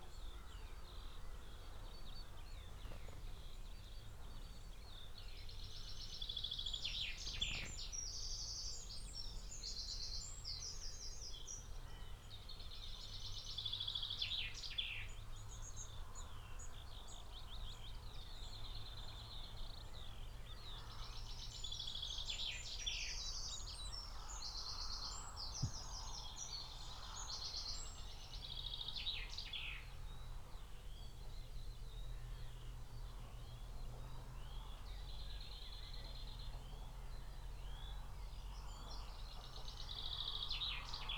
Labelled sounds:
Willow Warbler (Phylloscopus trochilus)